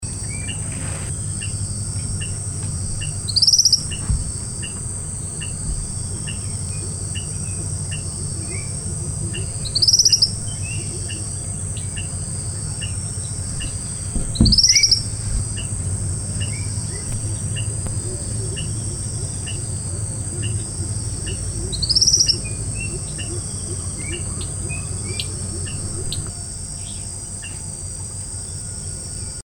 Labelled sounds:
Tropical Kingbird (Tyrannus melancholicus)
- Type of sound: song
- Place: San Jose de Guaviare - Departamento del Guaviare, Colombia
- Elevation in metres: 50
- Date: 2012-06-26 13:41